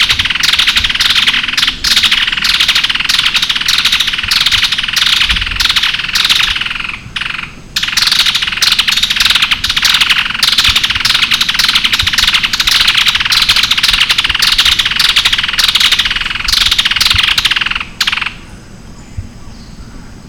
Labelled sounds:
Plain Softtail (Thripophaga fusciceps)
- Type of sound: song